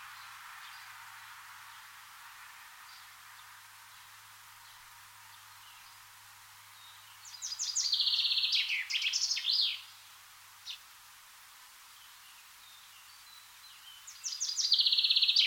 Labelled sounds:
Common Chaffinch (Fringilla coelebs)
- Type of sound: song